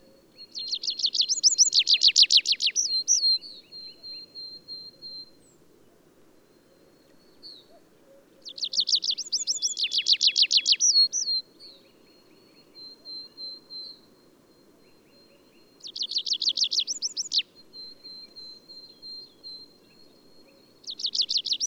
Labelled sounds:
Tree Pipit (Anthus trivialis)
- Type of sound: song